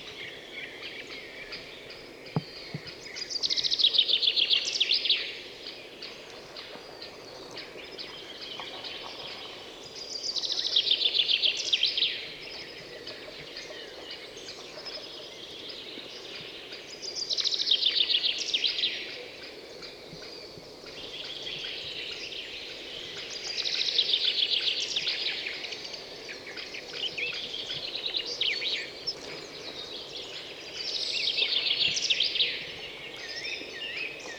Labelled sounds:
Great Spotted Woodpecker (Dendrocopos major)
- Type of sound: call